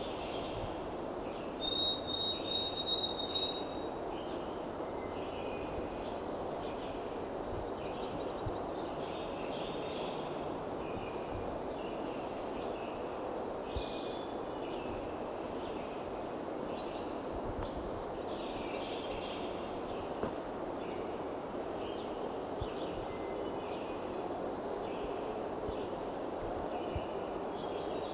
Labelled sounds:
White-throated Sparrow (Zonotrichia albicollis)
- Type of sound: song